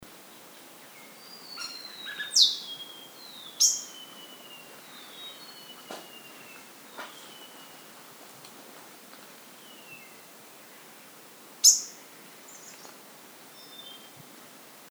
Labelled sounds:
Maroon-backed Whistler (Coracornis raveni)
- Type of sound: song
- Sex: male
- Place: Sulawesi, Lore Lindu, upper Anaso Trail, Poso, Indonesia
- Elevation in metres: 2200
- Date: 2014-08-14 09:59
- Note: A single song phrase followed by a single note that is also almost certainly this species